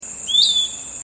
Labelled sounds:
Piratic Flycatcher (Legatus leucophaius)
- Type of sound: call
- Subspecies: variegatus
- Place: Catemaco, Veracruz, Mexico
- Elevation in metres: 420
- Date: 2017-04-13 18:10
- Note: Same bird as XC411902